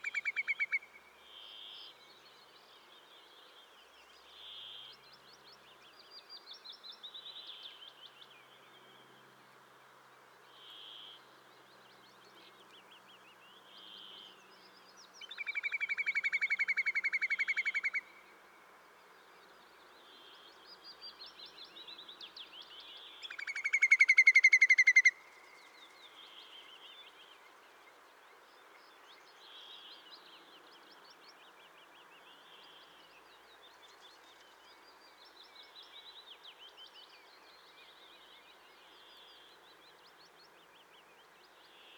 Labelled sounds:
Eurasian Whimbrel (Numenius phaeopus)